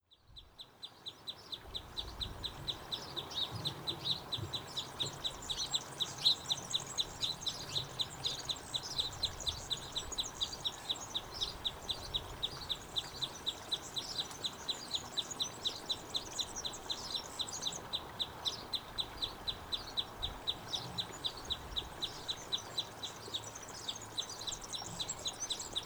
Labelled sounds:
Wood Sandpiper (Tringa glareola)
- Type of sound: alarm call
- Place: Sentina Natural Regional Reserve, San Benedetto del Tronto, AP, Italy
- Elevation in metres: 0
- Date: 2021-04-25 10:00
- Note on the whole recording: Alarming on the edge of the reed bed